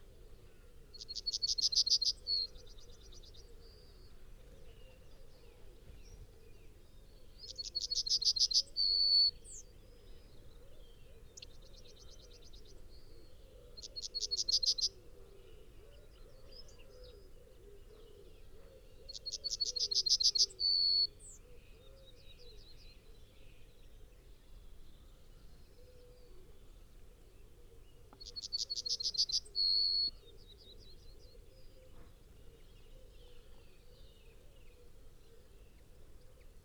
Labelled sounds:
Yellowhammer (Emberiza citrinella)
- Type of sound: song